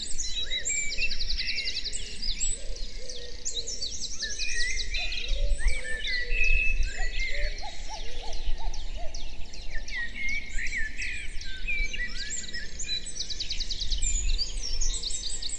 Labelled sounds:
Common Cuckoo (Cuculus canorus)
- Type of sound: song
- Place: Bishops Wood, near Chipnall, Shropshire/Staffordshire, England, United Kingdom
- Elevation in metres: 140
- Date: 2021-05-03 05:00